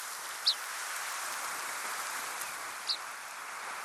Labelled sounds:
Richard's Pipit (Anthus richardi)
- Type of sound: flight call
- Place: Morieux, Côtes-d'Armor, Bretagne, France
- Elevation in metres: 10
- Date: 2021-01-20 12:00